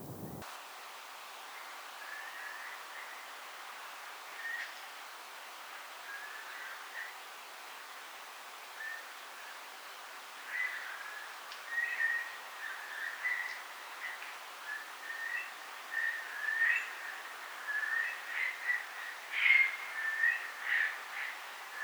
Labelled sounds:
Eurasian Curlew (Numenius arquata)
- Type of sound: call, nocturnal flight call
- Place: Arnhem, Arnhem, Gelderland, Netherlands
- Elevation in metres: 10
- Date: 2019-10-20 03:37